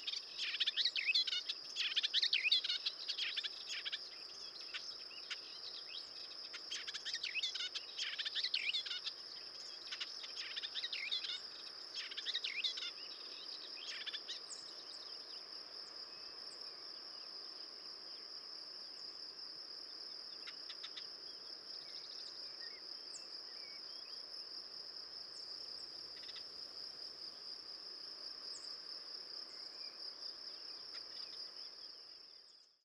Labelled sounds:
Melodious Warbler (Hippolais polyglotta)